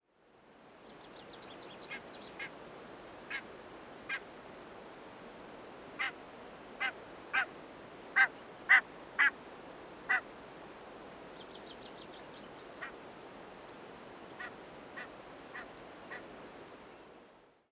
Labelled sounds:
Barnacle Goose (Branta leucopsis)
- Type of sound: flight call
- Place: Kalana, Hiiumaa vald, Hiiu County, Estonia
- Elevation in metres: 30
- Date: 2023-05-15 06:30